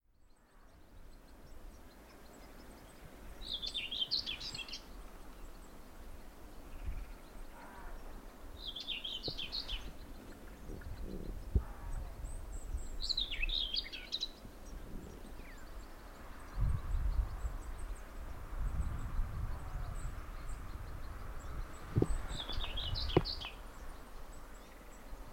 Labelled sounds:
Common Whitethroat (Curruca communis)
- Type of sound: song
- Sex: male
- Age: adult
- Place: Derrycassan, Ireland
- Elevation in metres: 20
- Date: 2020-07-11 10:00
- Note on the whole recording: Singing from small lines of spruces near bank covered in brambles and other shrubbery. Different individual from that featured in XC582289 but same as that featured in XC582290